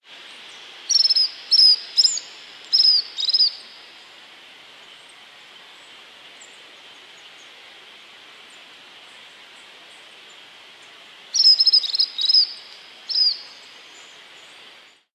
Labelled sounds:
Lemon-browed Flycatcher (Conopias cinchoneti)
- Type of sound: song
- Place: San Pedro area, Cuzco, Peru
- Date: 2009-07-30 15:00
- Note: ID certainty 100%. (Archiv. tape 547 side A track 51 seq. A)